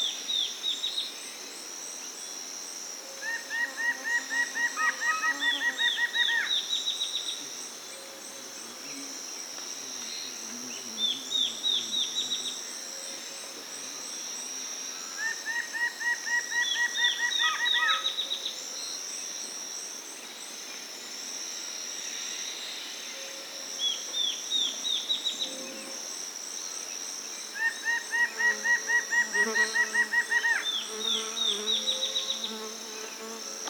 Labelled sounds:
Dot-winged Antwren (Microrhopias quixensis)
- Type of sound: song